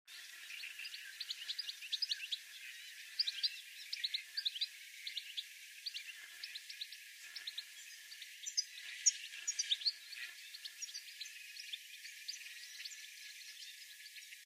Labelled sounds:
European Goldfinch (Carduelis carduelis)
- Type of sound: flight call
- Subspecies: parva
- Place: dehesa de abajo, puebla del río, sevilla, andalucía, Spain
- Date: 2015-05-14
- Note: La grabación se hizo en la zona de pinar. La subespecie de jilguero parva es de menor tamaño que otras europeas y su plumaje es más apagado debido a la capa de feomelanina que lo envuelve para protegerlo del sol que incide con fuerza en estas latitudes. Sin embargo debido a la gran competencia intraespecífica causada por la abundancia de individuos que permiten los hábitat sureños, el canto de los machos es más melodioso. El lugar es una finca donde hay ganadería, caza menor y a la vez funciona como lugar de esparcimiento para los autóptonos, a la par de ser refugio para la fauna. Allí se encuentra la mayor colonia de cigueña blanca en acebuche de toda Europa. La zona consiste en un espacio abierto que linda con un gran pinar. Además hay un arroyo, el Majaberraque, una laguna y un bosque adehesado de acebuches